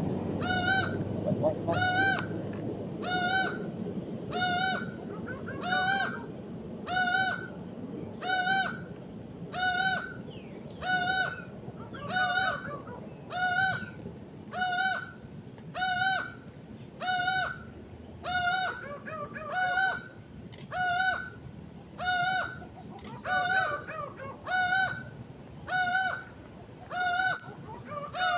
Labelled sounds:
Laughing Falcon (Herpetotheres cachinnans)
- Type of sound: song